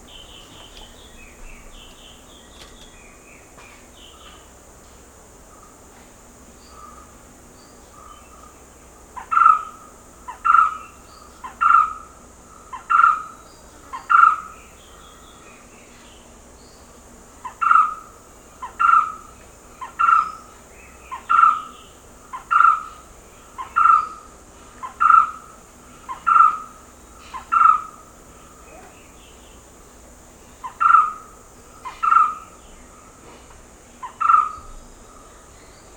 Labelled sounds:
White-cheeked Barbet (Psilopogon viridis)
- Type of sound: song